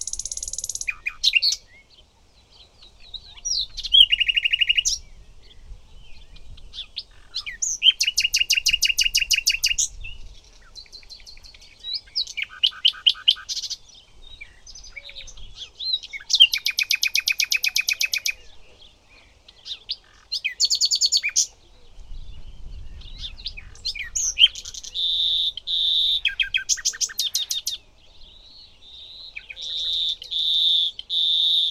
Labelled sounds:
Common Nightingale (Luscinia megarhynchos)
- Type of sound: song